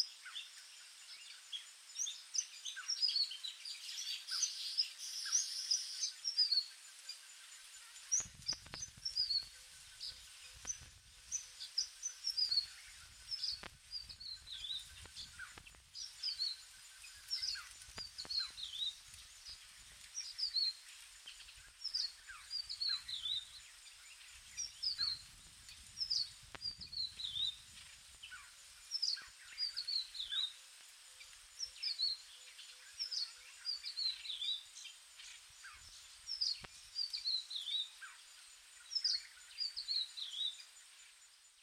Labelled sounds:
Short-winged Cisticola (Cisticola brachypterus)
- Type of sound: song